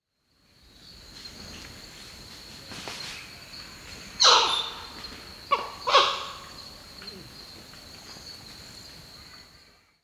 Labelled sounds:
Nankeen Night Heron (Nycticorax caledonicus)
- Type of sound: call
- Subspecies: australasiae
- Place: Coen River, Oyala Thumotang National Park, Queensland, Australia
- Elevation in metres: 80
- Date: 2018-08-31 03:00